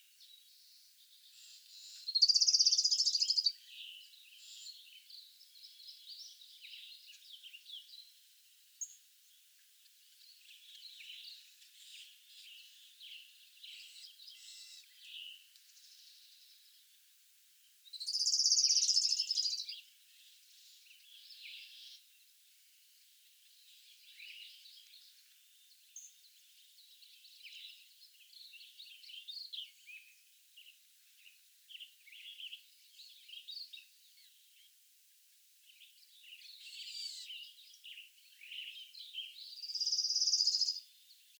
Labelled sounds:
Orange-crowned Warbler (Leiothlypis celata)
- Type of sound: song